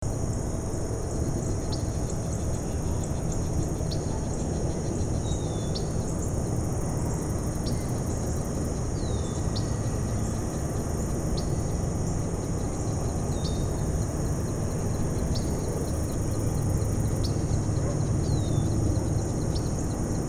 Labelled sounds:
Painted Bunting (Passerina ciris)
- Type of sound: call
- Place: Buda, Hays County, Texas, United States
- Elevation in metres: 200
- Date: 2019-07-28 08:30